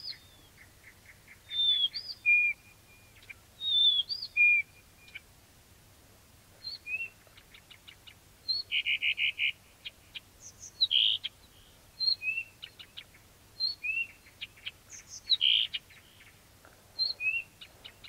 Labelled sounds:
Blyth's Reed Warbler (Acrocephalus dumetorum)